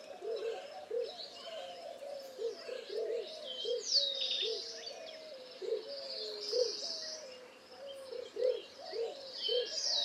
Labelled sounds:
Russet-crowned Motmot (Momotus mexicanus)